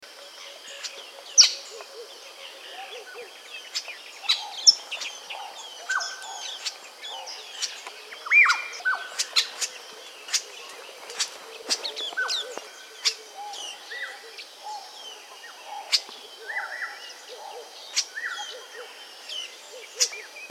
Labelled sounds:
Holub's Golden Weaver (Ploceus xanthops)
- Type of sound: call
- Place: Dzalamyama - s of lodge nr dambo, Central Region, Malawi
- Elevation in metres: 1200
- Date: 2015-11-27 07:31